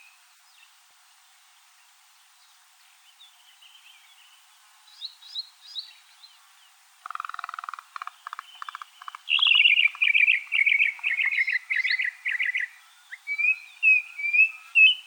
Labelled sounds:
Klaas's Cuckoo (Chrysococcyx klaas)
- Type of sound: song